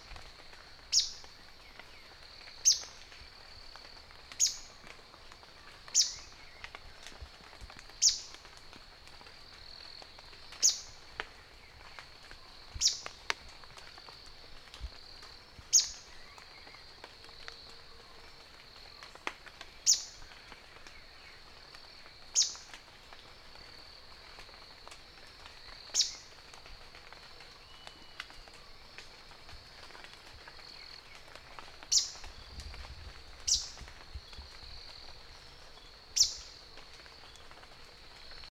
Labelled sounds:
Short-billed Leaftosser (Sclerurus rufigularis)
- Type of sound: call